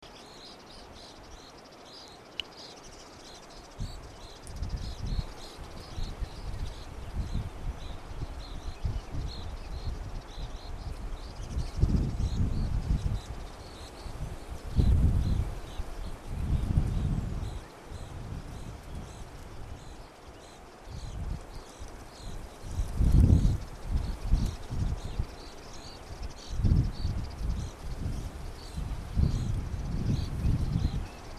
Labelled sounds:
Bronze Mannikin (Spermestes cucullata)
- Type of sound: call, song
- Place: Gigiri, Nairobi, Kenya
- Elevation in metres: 1666
- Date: 2012-02-03